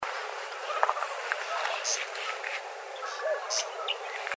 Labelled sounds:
Mourning Collared Dove (Streptopelia decipiens)
- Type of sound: call
- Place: Bafatá, Guinea-Bissau
- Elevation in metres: 10
- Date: 2019-03-18 09:30
- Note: Captured in a recording. Maybe Streptopelia roseogrisea, same birds as in XC486271? No, it's Streptopelia decipiens